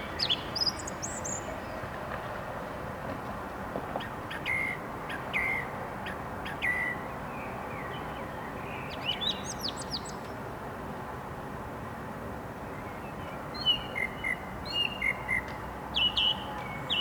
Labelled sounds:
Song Thrush (Turdus philomelos)
- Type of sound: song